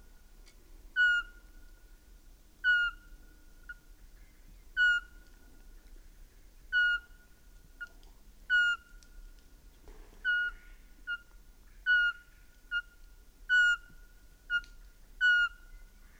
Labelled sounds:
Eurasian Pygmy Owl (Glaucidium passerinum)
- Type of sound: song